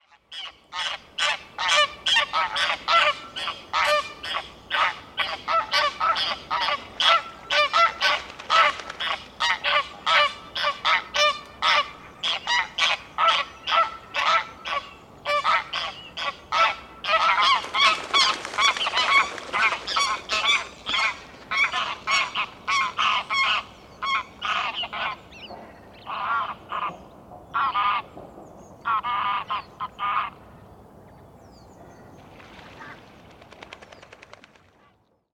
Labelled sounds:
Greylag Goose (Anser anser)
- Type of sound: alarm call, call, flight call
- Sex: female, male
- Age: adult
- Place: Vega de Toledo (near Polán), Toledo, Castilla-La Mancha, Spain
- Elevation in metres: 420
- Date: 2021-02-03 13:30
- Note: Flock of gooses swimming on alert. Suddenly they fly away. Habitat: Castrejon reservoir